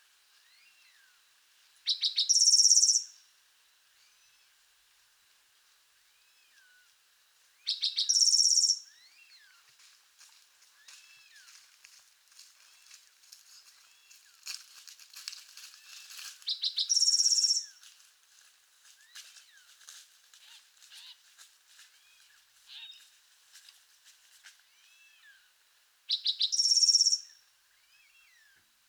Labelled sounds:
Spotted Towhee (Pipilo maculatus)
- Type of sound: song